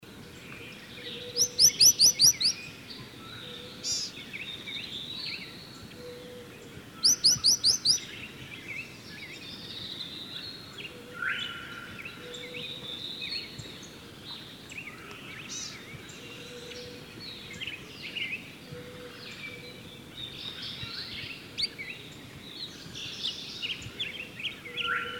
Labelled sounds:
White-browed Gnatcatcher (Polioptila bilineata)
- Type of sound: call, song
- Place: Loja: Tambo Negro 10 km E Macará, Ecuador
- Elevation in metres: 650
- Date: 1991-02-04